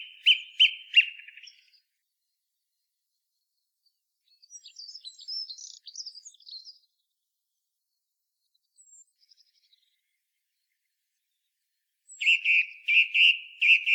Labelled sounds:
Song Thrush (Turdus philomelos)
- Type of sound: song